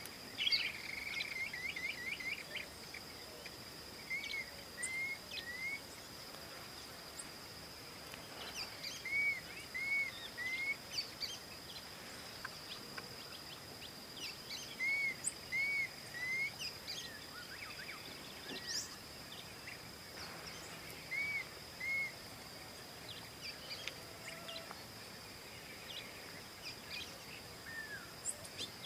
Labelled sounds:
Planalto Tyrannulet (Phyllomyias fasciatus)
- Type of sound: call, song
- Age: adult
- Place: Taquaral de Goiás, Taquaral de Goiás, Goiás, Brazil
- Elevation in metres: 750
- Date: 2023-11-02 6:27
- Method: in the hand